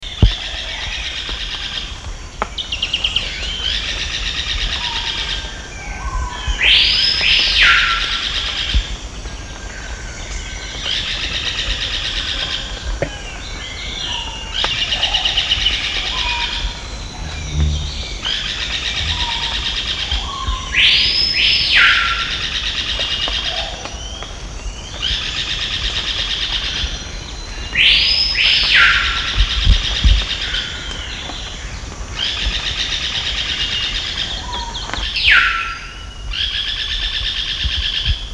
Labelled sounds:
Para Foliage-gleaner (Automolus paraensis)
- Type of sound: call, song
- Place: Mato Grosso; Rio Cristalino, near Cristalino Jungle Lodge, canopy tower, Brazil
- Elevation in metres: 240
- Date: 1996-11-10 09:00